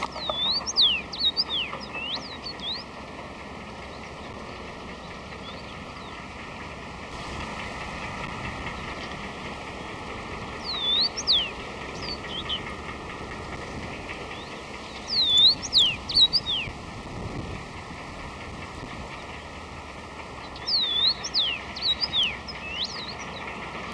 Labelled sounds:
Common Rosefinch (Carpodacus erythrinus)
- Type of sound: song
- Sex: male
- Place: Keskustori D (near Tampere), Tampere, Pirkanmaa, Finland
- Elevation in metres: 90
- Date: 2022-06-01 18:00
- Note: a little bit longer song